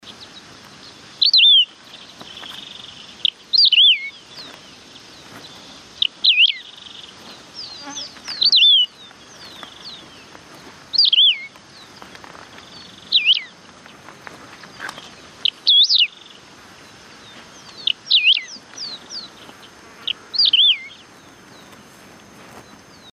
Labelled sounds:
Wedge-tailed Grass Finch (Emberizoides herbicola)
- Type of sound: song
- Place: Piracicaba, Piracicaba, São Paulo, Brazil
- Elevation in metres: 600
- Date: 2012-12-17 18:10